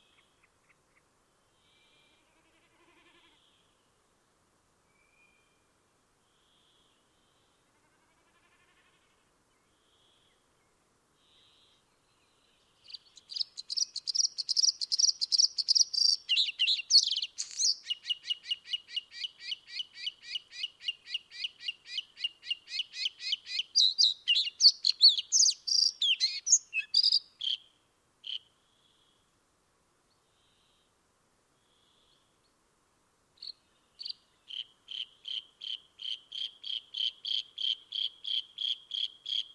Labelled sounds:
Bluethroat (Luscinia svecica)
- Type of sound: song